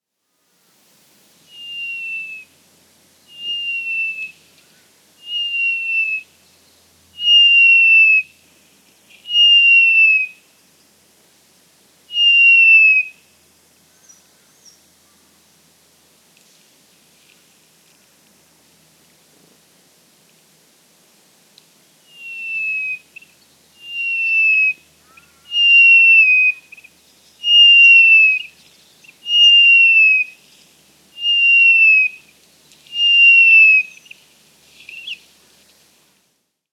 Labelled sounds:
Black-eared Cuckoo (Chrysococcyx osculans)
- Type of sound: song
- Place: Mount Gibson Sanctuary, Western Australia, Australia
- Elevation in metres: 340
- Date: 2017-08-02 08:30